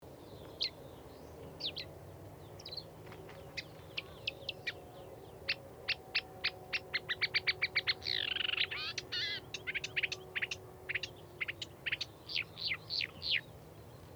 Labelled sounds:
Marsh Warbler (Acrocephalus palustris)
- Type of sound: song
- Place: Schoorl, Bergen, Noord-Holland, Netherlands
- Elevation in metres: 10
- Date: 2021-06-01 11:00